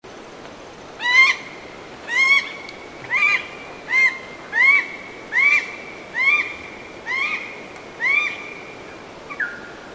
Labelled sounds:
Red Goshawk (Erythrotriorchis radiatus)
- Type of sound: call, flight call
- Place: Artemis Station, Musgrave, Queensland, Australia
- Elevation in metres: 80
- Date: 2014-12-21 09:00